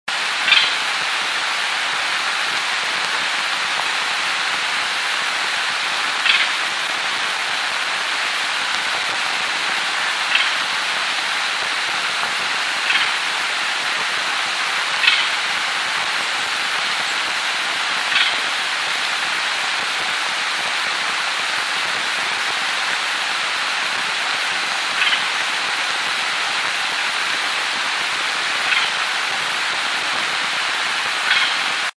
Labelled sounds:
Crested Caracara (Caracara plancus)
- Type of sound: call
- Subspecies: plancus
- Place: Tijuca National Park - RJ, Brazil
- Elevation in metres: 800
- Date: 2005-06-10 13:00